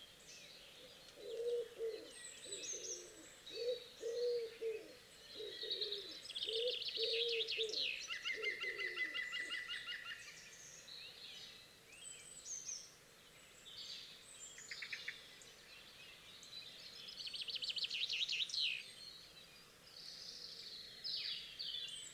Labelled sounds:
Common Wood Pigeon (Columba palumbus)